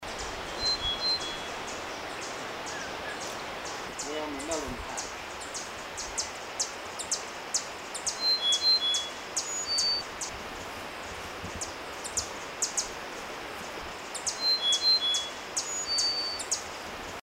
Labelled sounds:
Black-faced Solitaire (Myadestes melanops)
- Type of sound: song
- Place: Sevegre Lodge, San Gerardo de Dota, Costa Rica
- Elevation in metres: 2200
- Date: 2014-01-19 07:30